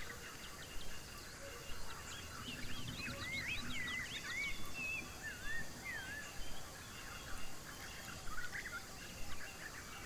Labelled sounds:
Oriole Warbler (Hypergerus atriceps)
- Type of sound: song
- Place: Mbam et Djerem National Park, second camp, forest transect, ecotone savanna-forest, Cameroon
- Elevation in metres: 800
- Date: 2019-03-06 08:30
- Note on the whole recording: Male heard on the ecotone savanna -gallery forest near a extensive palm stand, probably near the ground in a exposed branch. I excluded as potential species, another singers from muscicapidae (Cossypha genus mainly). Recording distance was maybe 25 meters. The blue Malkoma that sounds here in background is cataloged in xenocanto as XC468027